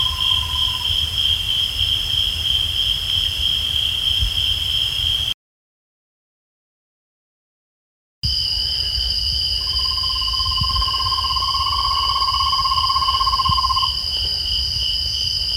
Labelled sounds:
Buff-fronted Owl (Aegolius harrisii)
- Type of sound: song